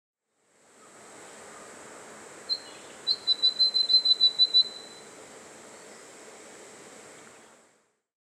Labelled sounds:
White-throated Honeyeater (Melithreptus albogularis)
- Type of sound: song
- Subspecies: albogularis
- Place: Russell River NP, Queensland, Australia
- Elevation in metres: 10
- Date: 2020-01-21 08:00
- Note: Short phrase